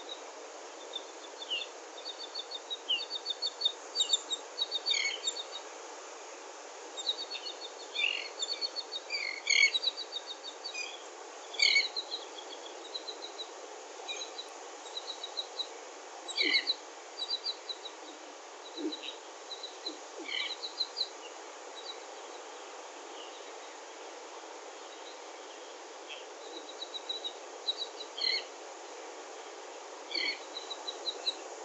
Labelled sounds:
Royal Tern (Thalasseus maximus)